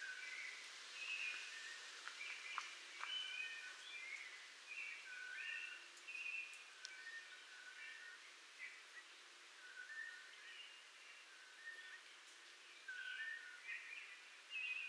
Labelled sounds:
Long-tailed Manakin (Chiroxiphia linearis)
- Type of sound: call